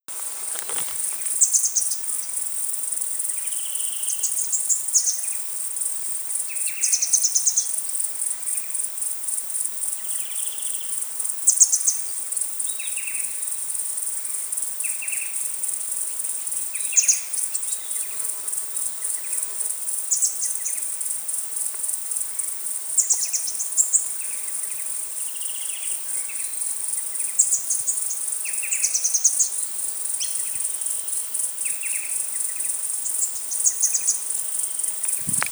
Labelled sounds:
Yellow Thornbill (Acanthiza nana)
- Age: adult
- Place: Coomboona, Greater Shepparton City, Victoria, Australia
- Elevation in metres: 120
- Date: 2020-11-18 12:00
- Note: Bird feeding in the canopy of eucalyptus species. Recording modified using normalize & high pass filter